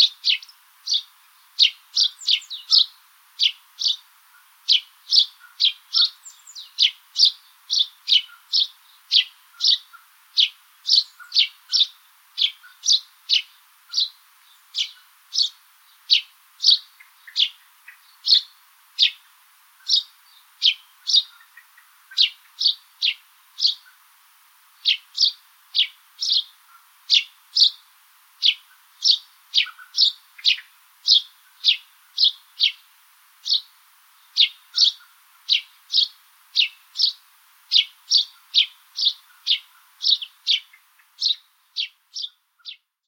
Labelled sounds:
Eurasian Tree Sparrow (Passer montanus)
- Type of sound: song